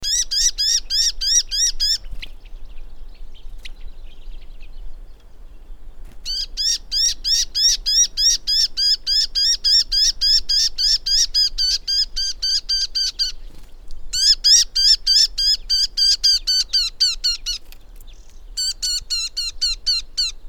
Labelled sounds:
Souimanga Sunbird (Cinnyris sovimanga)
- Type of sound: call
- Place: Cap D'Ambre, Madagascar
- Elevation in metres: 20
- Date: 2021-08-11 06:45